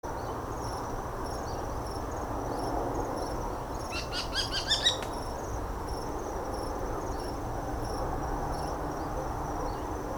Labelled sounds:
Eurasian Hobby (Falco subbuteo)
- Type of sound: flight call
- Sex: male
- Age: adult
- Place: Yashkul', Yashkulsky District, Republic of Kalmykia, Russian Federation
- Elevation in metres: -10
- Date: 2023-09-11 18:00